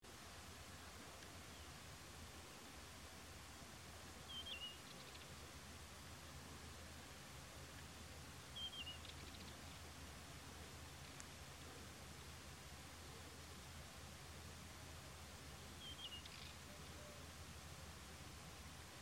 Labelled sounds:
Desert Wheatear (Oenanthe deserti)
- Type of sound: song
- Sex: male
- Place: Horimlaa, Riyadh Province, Saudi Arabia
- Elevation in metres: 550
- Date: 2020-02-21 07:00